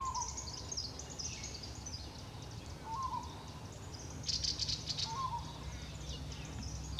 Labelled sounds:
Peaceful Dove (Geopelia placida)
- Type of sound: call
- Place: Geurie, Dubbo Regional Council, New South Wales, Australia
- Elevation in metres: 320
- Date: 2020-07-14 08:43